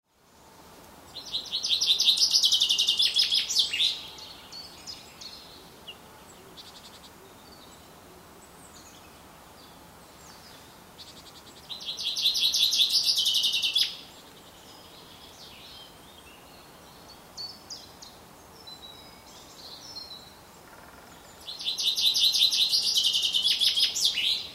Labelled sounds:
Common Chaffinch (Fringilla coelebs)
- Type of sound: song
- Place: Klein Meijendel, Meijendel, Wassenaar, ZH, Netherlands
- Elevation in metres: 6
- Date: 2011-03-22 07:20